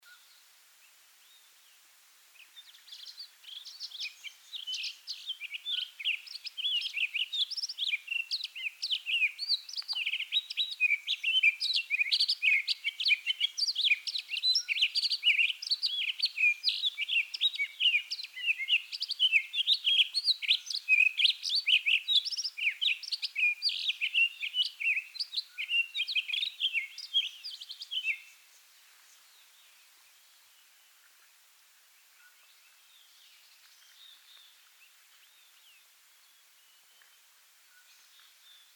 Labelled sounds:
Townsend's Solitaire (Myadestes townsendi)
- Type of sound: song
- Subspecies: townsendi
- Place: above Fawnskin, San Bernardino Mountinas, San Bernardino County, California, United States
- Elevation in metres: 2200
- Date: 1997-05-20 07:00